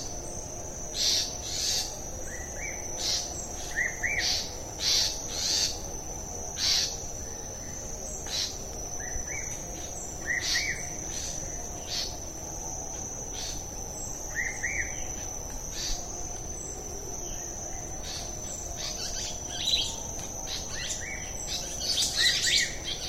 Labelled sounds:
Flores Monarch (Symposiachrus sacerdotum)